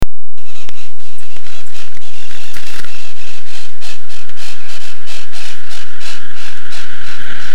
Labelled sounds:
Cordilleran Parakeet (Psittacara frontatus)
- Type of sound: flight call
- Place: Loja: 2 km SW Catamayo (La Toma), Ecuador
- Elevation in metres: 1200
- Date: 2015-03-15 15:00